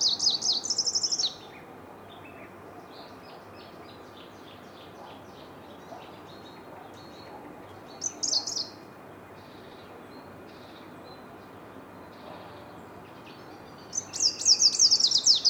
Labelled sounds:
Greenish Warbler (Phylloscopus trochiloides)
- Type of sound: song